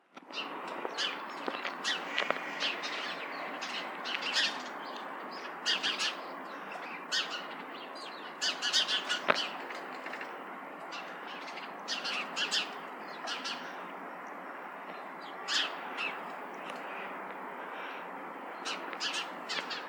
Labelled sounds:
House Sparrow (Passer domesticus)
- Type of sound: call
- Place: Bobingen / Schwettinger -in Bayern, Germany
- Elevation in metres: 516
- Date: 2020-09-10 07:30
- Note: in small town habitat ..near a park .. a flock of Passer domesticus were perched in a big bush infront an {older} house ....they were singing for some minutes XC589496 here now: when i tried to go closer they stopped singing...and started 2 minutes later, only this inhibited calling